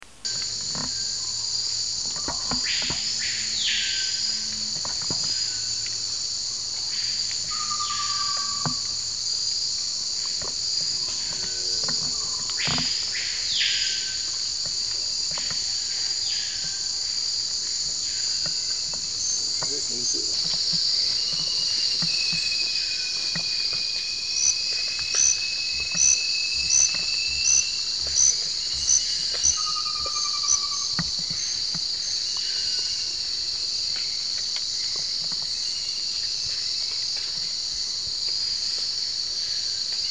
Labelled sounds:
Amazonian Pygmy Owl (Glaucidium hardyi)
- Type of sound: song
- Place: Reserva Florestal Adolpho Ducke, Manaus, Amazonas, Brazil
- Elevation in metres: 80
- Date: 1996-11-16 07:00